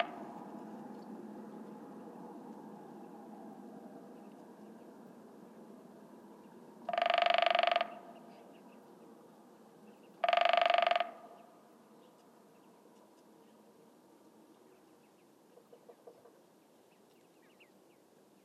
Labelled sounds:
Arizona Woodpecker (Leuconotopicus arizonae)
- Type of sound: drumming